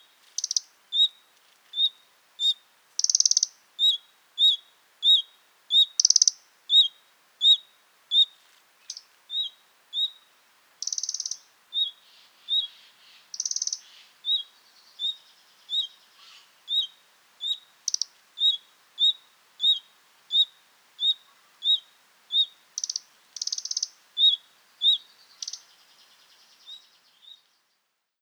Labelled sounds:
Red-breasted Flycatcher (Ficedula parva)
- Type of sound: call